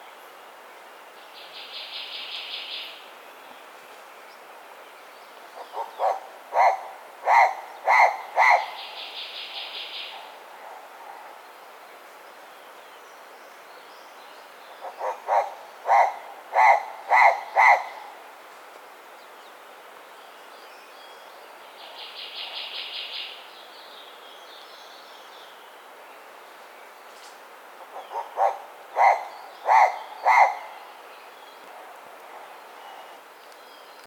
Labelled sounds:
Hartlaub's Turaco (Tauraco hartlaubi)
- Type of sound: song